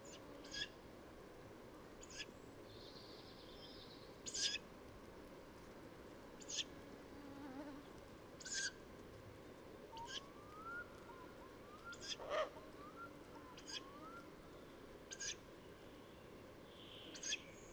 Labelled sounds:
Ural Owl (Strix uralensis)